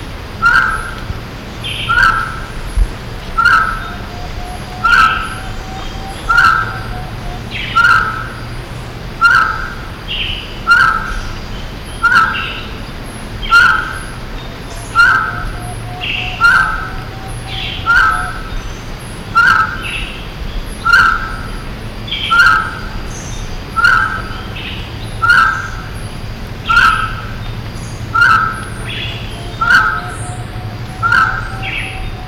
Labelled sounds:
Highland Tinamou (Nothocercus bonapartei)
- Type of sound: song